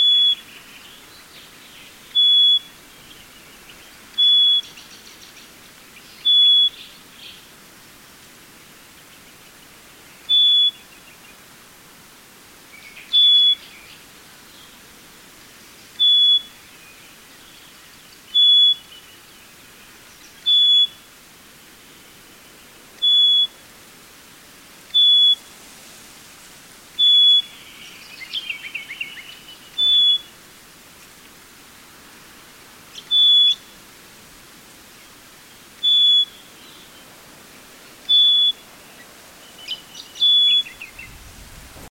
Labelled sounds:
Black Honeyeater (Sugomel niger)
- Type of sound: song